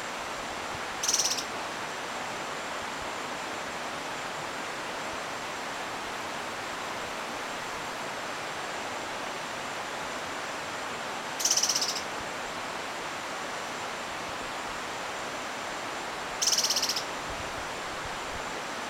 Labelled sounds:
Spot-winged Antbird (Myrmelastes leucostigma)
- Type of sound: alarm call